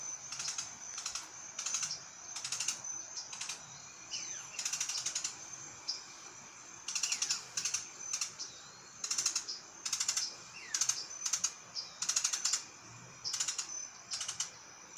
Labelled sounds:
Rufous-and-white Wren (Thryophilus rufalbus)
- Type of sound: call
- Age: adult
- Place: El Valle de Antón, Coclé Province, Panama
- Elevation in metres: 600
- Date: 2021-10-03 17:48